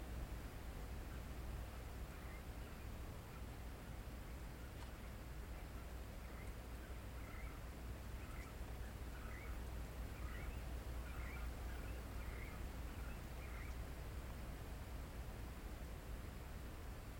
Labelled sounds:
Sandwich Tern (Thalasseus sandvicensis)
- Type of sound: nocturnal flight call
- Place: North Norfolk District (near Northrepps), Norfolk, England, United Kingdom
- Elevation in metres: 50
- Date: 2017-04-07 23:30
- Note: Passing over garden